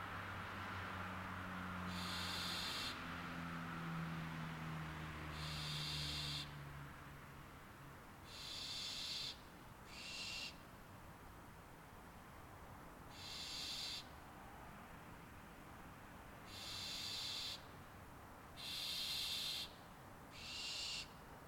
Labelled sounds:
Western Barn Owl (Tyto alba)